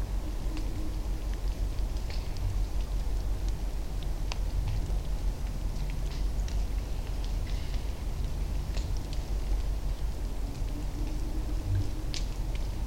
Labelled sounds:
Ural Owl (Strix uralensis)
- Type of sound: song